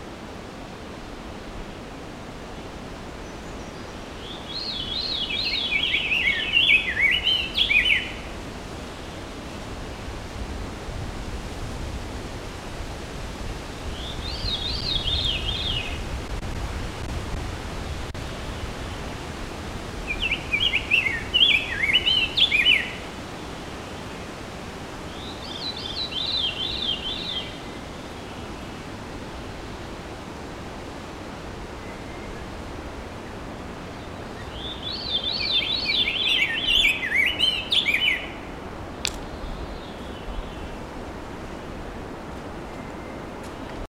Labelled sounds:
Rose-breasted Grosbeak (Pheucticus ludovicianus)
- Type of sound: song